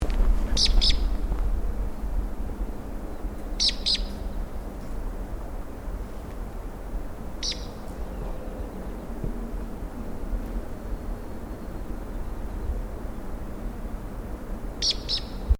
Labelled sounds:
Yellow-billed Blue Magpie (Urocissa flavirostris)
- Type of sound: song
- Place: Sela, Arunachal Pradesh, India
- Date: 2009-02-11